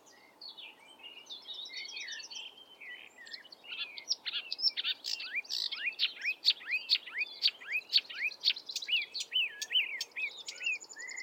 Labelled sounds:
Marsh Warbler (Acrocephalus palustris)
- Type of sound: song